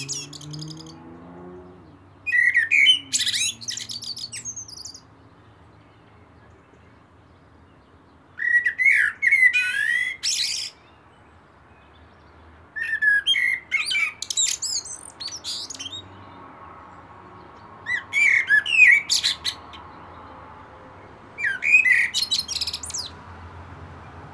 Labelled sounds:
Common Blackbird (Turdus merula)
- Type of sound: song